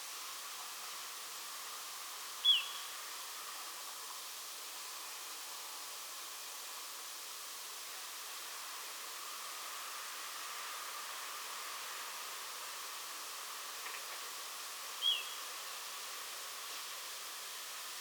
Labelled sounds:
Little Ringed Plover (Charadrius dubius)
- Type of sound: nocturnal flight call
- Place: Premià de Mar, Spain
- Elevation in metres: 0
- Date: 2021-07-04 02:00